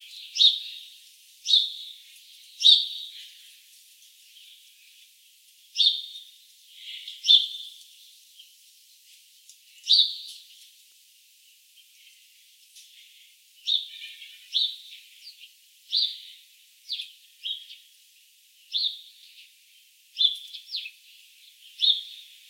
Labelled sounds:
House Sparrow (Passer domesticus)
- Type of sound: call
- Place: Augsburg, Vogelmauer 13, Germany
- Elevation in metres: 480
- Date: 2015-03-20 12:30
- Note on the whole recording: In my backhouse - neighberhoods garden